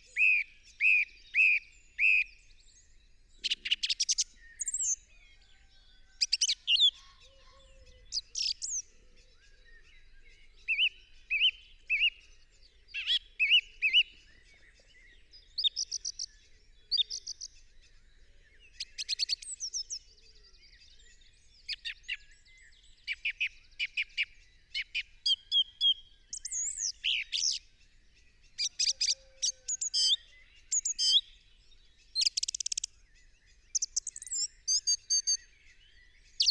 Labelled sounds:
Song Thrush (Turdus philomelos)
- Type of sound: song